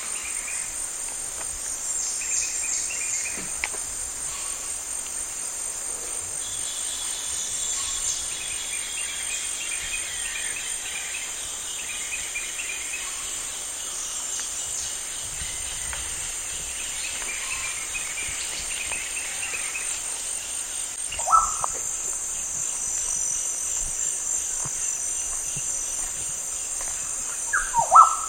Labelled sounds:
Dusky-brown Oriole (Oriolus phaeochromus)
- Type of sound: song